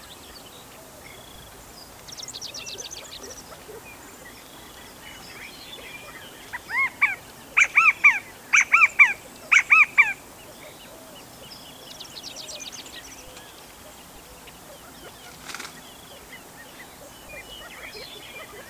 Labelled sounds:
California Quail (Callipepla californica)
- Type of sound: call